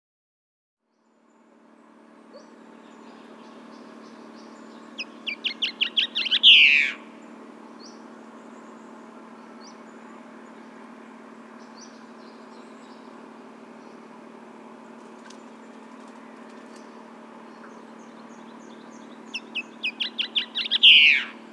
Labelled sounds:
Tenerife Blue Chaffinch (Fringilla teydea)
- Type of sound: song
- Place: Orotava Valley (near Los Realejos), Santa Cruz de Tenerife, Canary Islands, Spain
- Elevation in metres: 2000
- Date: 2003-03-22 10:00